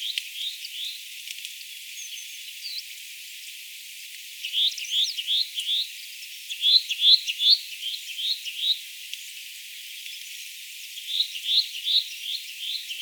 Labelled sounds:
Sombre Tit (Poecile lugubris)
- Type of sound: song
- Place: Üçpınar Köyü, Lapseki, Çanakkale, Turkey
- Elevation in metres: 550
- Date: 2018-03-30 10:30